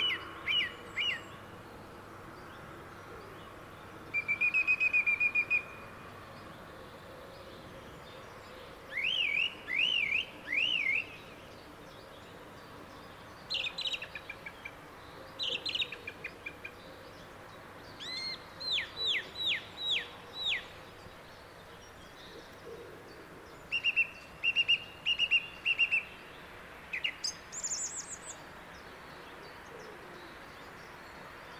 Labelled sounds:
Song Thrush (Turdus philomelos)
- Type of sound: song